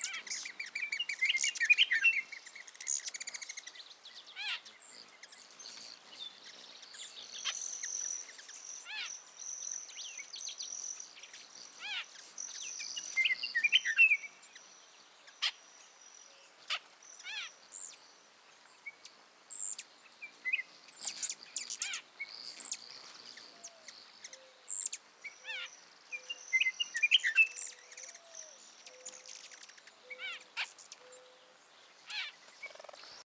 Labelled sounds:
Scott's Oriole (Icterus parisorum)